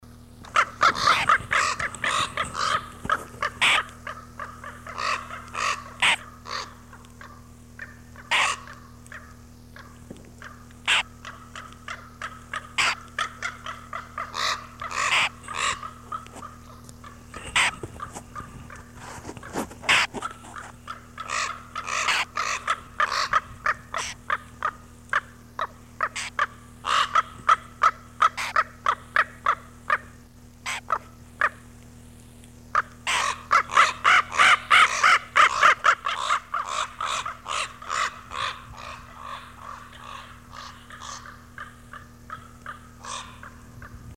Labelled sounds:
Northern Raven (Corvus corax)
- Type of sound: alarm call, flight call
- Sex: female, male
- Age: juvenile
- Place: Irkutsky District, Irkutskaya oblast', Russian Federation
- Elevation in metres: 440
- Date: 1994-04-18 10:30